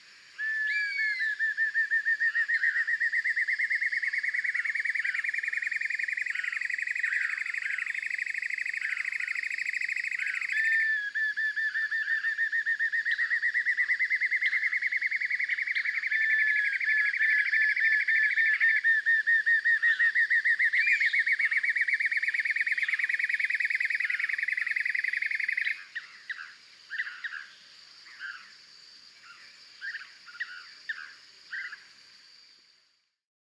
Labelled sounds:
Black-and-yellow Broadbill (Eurylaimus ochromalus)